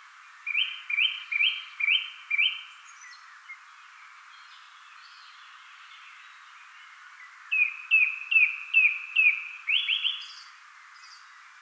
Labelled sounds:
Song Thrush (Turdus philomelos)
- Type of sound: song